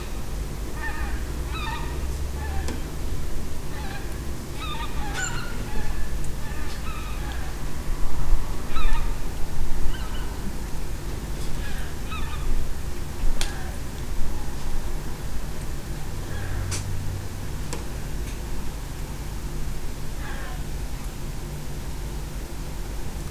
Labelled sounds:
Greater White-fronted Goose (Anser albifrons)
- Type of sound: nocturnal flight call